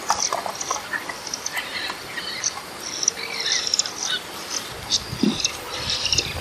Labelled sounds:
Black-collared Swallow (Pygochelidon melanoleuca)
- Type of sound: flight call
- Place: Santa Rita do Novo Destino, Goiás, Chácara Jayrson, Brazil
- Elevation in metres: 500
- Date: 2022-06-10 9:02